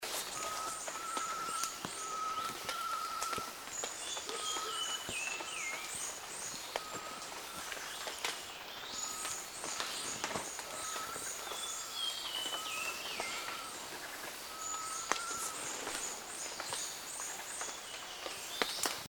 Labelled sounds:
Great Tinamou (Tinamus major)
- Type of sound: song
- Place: Rio Bravo Research Area, Orange Walk Dist., Belize
- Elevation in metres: 100
- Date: 1994-02-26
- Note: Natural song (becoming whispered towards end) from unseen individual